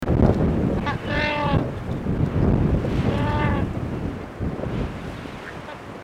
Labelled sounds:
Upland Goose (Chloephaga picta)
- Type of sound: call
- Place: Laguna Nimez, Calafate, Santa Cruz, Argentina., Argentina
- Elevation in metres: 180
- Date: 2020-01-12 11:00